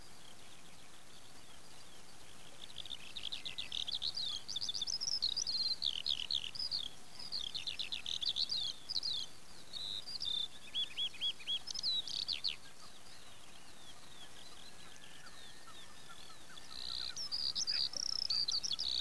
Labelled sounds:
Eurasian Skylark (Alauda arvensis)
- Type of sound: dawn song
- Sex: male
- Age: adult
- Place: Tacumshin Lake (East End), County Wexford, Ireland
- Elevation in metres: 0
- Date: 2024-04-21 07:00